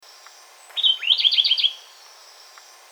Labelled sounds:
Mishmi Wren-Babbler (Spelaeornis badeigularis)
- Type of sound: song
- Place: Mishmi Hills nr Muyudia Pass, Arunachal Pradesh, India
- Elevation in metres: 2600
- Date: 2013-04-07 11:00